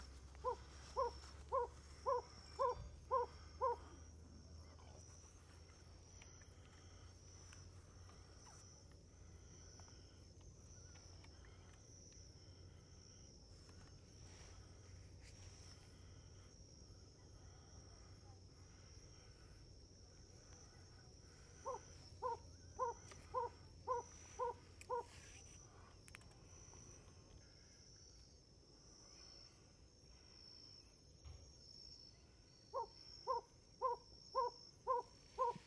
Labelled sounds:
Torotoroka Scops Owl (Otus madagascariensis)
- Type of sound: call